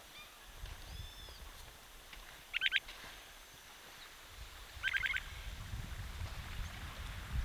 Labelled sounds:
Pied Plover (Hoploxypterus cayanus)
- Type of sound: call
- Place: Bella Flor (near Puerto Rico), Manuripi, Pando Department, Bolivia
- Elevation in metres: 180
- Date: 2021-10-19 10:24